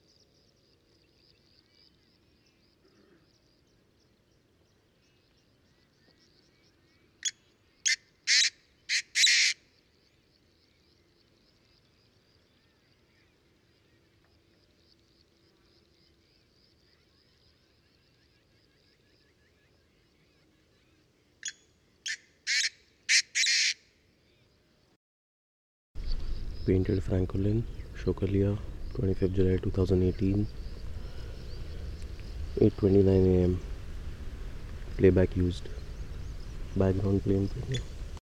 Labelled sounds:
Painted Francolin (Francolinus pictus)
- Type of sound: call